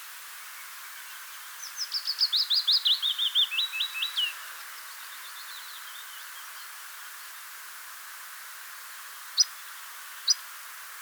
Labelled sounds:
Bluethroat (Luscinia svecica)